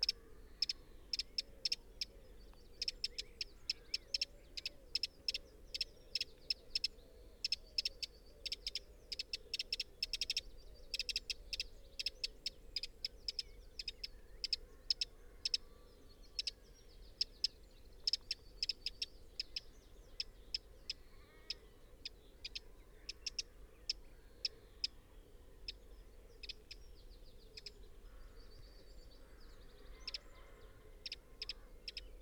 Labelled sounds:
Eurasian Wren (Troglodytes troglodytes)